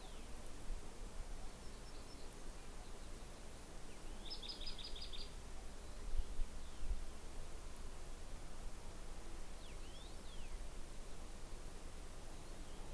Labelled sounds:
Dusky Warbler (Phylloscopus fuscatus)
- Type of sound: song